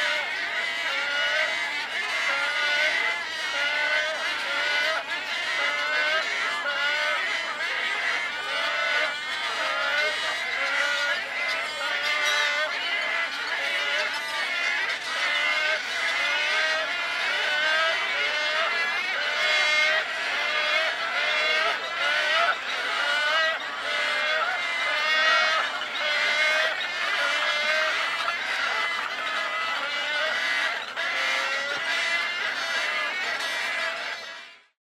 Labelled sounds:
Wood Stork (Mycteria americana)
- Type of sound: begging call